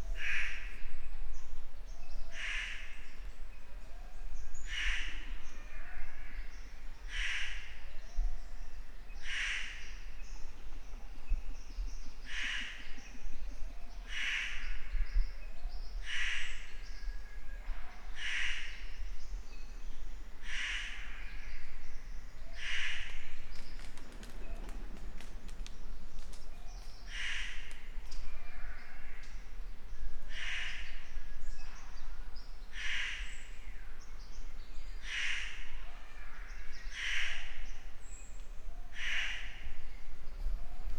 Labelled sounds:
Satin Bowerbird (Ptilonorhynchus violaceus)
- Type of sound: call